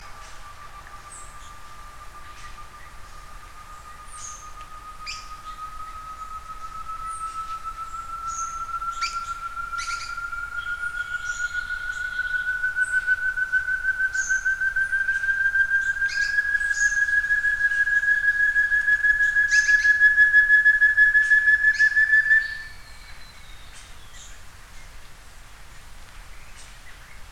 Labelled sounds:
Cryptic Antthrush (Chamaeza meruloides)
- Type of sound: song
- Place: Itatiaia National Park, Rio de Janeiro, Brazil
- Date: 2004-07-29 08:00
- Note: ID certainty 100%. (Archiv. tape 326 side A track 22 seq. A)